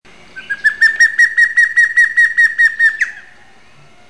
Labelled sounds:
Giant Antshrike (Batara cinerea)
- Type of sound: song
- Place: Itapecerica da Serra, SP, Brazil
- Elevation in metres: 700